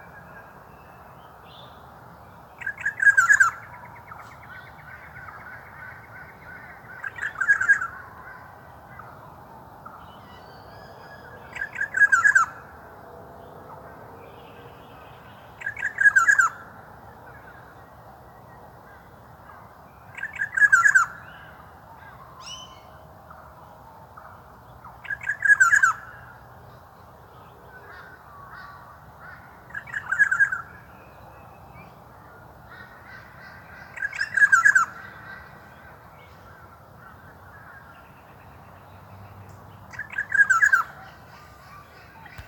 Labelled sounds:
Olive-backed Oriole (Oriolus sagittatus)
- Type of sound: song